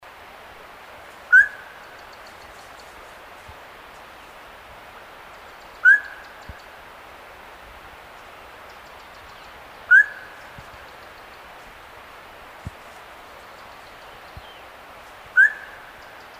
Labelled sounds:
Moustached Turca (Pteroptochos megapodius)
- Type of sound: call
- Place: Chicauma, Chile
- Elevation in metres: 850
- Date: 2008-10-03 17:00